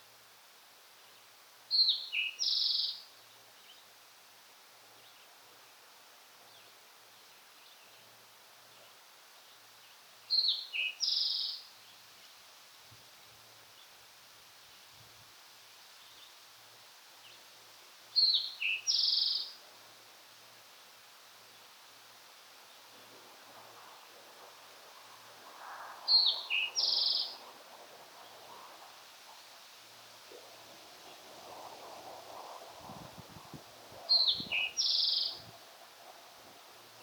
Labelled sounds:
Eastern Towhee (Pipilo erythrophthalmus)
- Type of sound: song